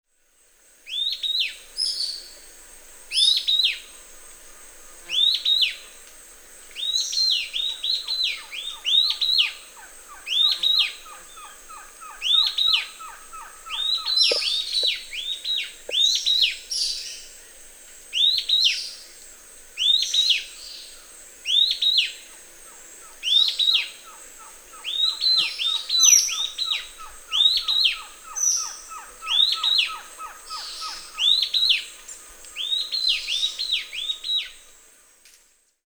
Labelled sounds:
Dot-backed Antbird (Hylophylax punctulatus)
- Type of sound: canto
- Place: Campinaranas de Abunã, Brazil
- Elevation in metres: 100
- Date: 2018-07-15 11:40